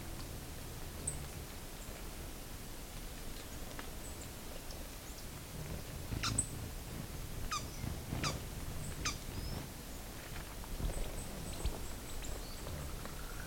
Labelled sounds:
Buff-winged Starfrontlet (Coeligena lutetiae)
- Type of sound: call